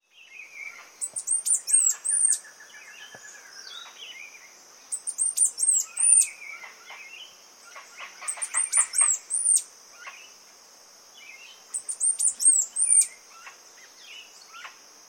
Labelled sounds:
Black-headed Brushfinch (Arremon atricapillus)
- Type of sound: song
- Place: Memorias del Bosque, Alejandría, Antioquia, Colombia
- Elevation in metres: 1700
- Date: 2020-04-15 07:34